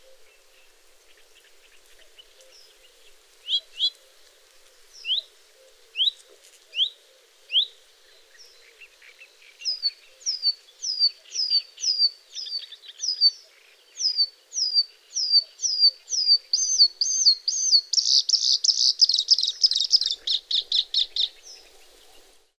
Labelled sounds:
Bluethroat (Luscinia svecica)
- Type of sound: song